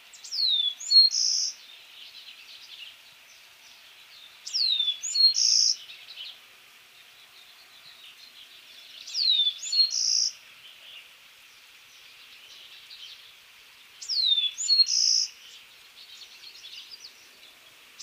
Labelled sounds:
Bewick's Wren (Thryomanes bewickii)
- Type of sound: song